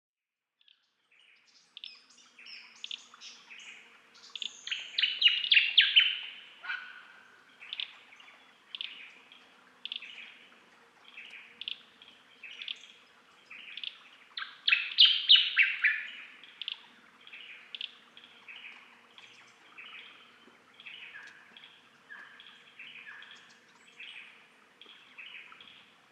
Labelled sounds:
Yellow-faced Honeyeater (Caligavis chrysops)
- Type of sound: song
- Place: Dunn's Swamp, Wollemi National Park, New South Wales, Australia
- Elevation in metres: 650
- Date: 2020-06-30 08:00